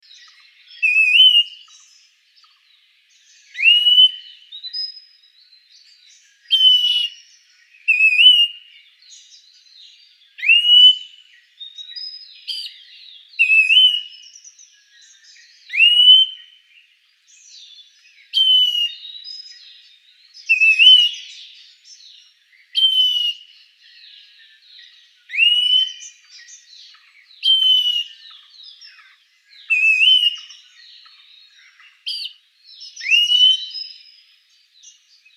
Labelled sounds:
Streaked Wren-Babbler (Gypsophila brevicaudata)
- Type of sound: song
- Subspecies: brevicaudata
- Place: Doi Chiang Dao, near temple, Thailand
- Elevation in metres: 550
- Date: 2012-03-28